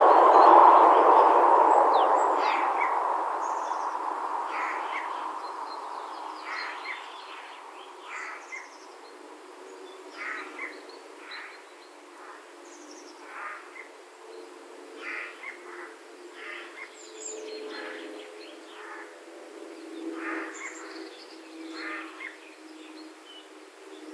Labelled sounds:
Eurasian Jay (Garrulus glandarius)
- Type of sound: flight call
- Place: Neuburg-Schrobenhausen (near Neuburg), Oberbayern, Bayern, Germany
- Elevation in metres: 380
- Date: 2015-03-23 09:00
- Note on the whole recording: at rim of mixed forest in an 'snag-tree area'-- sound was trapped! ..."Vielen Dank an Maximilian R.!! -der meinen recorder Vorort Brachte" --- 'spring'-flight call